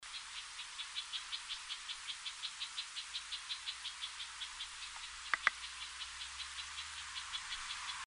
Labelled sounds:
Garden Warbler (Sylvia borin)
- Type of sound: call
- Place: Aichach-Friedberg (near Merching), Schwaben, Bayern, Germany
- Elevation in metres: 500
- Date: 2017-07-31 12:30
- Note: Heard this from some bushes, lasted for a long time, didn't see any bird. Don't even know if it's a bird. Editing: High-pass filter, cutoff frequency 1kHz, some amplification. Equipment: Olympus WS-822 digital recorder with Audio-technica ATR 6550 shotgun